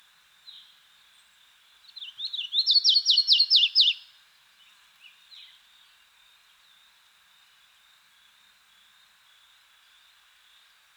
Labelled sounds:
Painted Whitestart (Myioborus pictus)
- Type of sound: song
- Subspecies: pictus
- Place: San Juan Bautista Guelache, Oaxaca, Mexico
- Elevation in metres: 2200
- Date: 2022-06-05 09:28